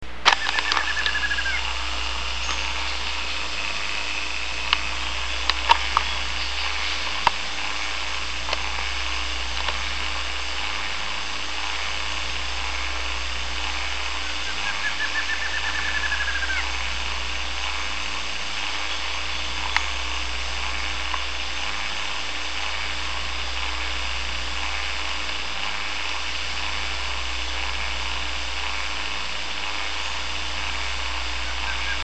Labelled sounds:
Chestnut-backed Antshrike (Thamnophilus palliatus)
- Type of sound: song
- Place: Mata de Aldeia, Camaragibe, Pernambuco, Brazil
- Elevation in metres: 80
- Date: 2004-09-26 8:00